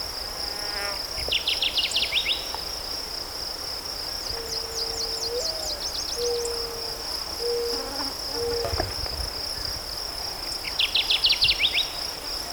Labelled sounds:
Kirtland's Warbler (Setophaga kirtlandii)
- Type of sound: song
- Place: Rome (appox location), Adams County, Wisconsin, United States
- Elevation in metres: 300
- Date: 2018-05-27 08:00
- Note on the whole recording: A somewhat distant warbler singing